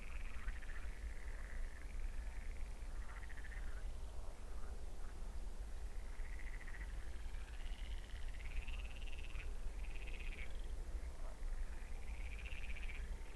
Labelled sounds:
Baillon's Crake (Zapornia pusilla)